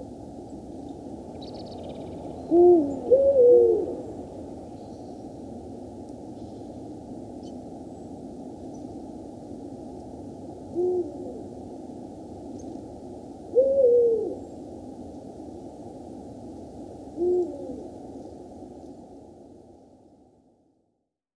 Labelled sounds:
Eurasian Eagle-Owl (Bubo bubo)
- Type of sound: song